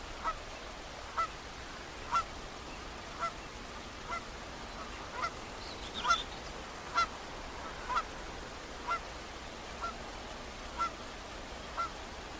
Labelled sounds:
Canada Goose (Branta canadensis)
- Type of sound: call
- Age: adult
- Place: Brading Marsh (Embankment), Isle of Wight, England, United Kingdom
- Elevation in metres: 0
- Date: 2016-06-06 06:30